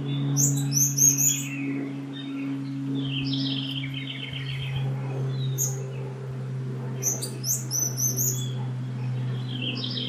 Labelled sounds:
Crowned Slaty Flycatcher (Griseotyrannus aurantioatrocristatus)
- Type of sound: song